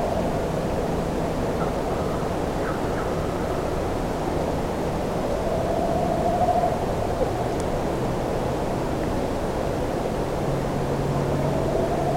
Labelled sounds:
Tawny Owl (Strix aluco)
- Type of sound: song